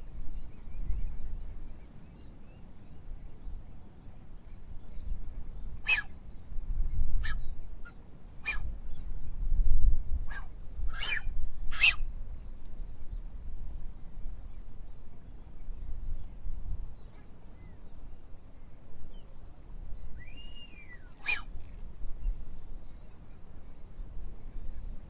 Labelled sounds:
Nazca Booby (Sula granti)
- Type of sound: call